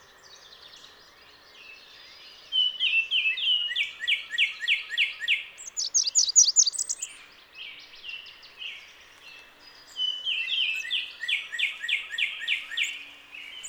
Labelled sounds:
Blackburnian Warbler (Setophaga fusca)